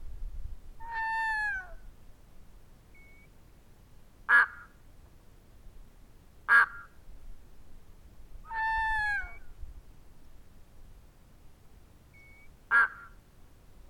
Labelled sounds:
Red-throated Loon (Gavia stellata)
- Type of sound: alarm call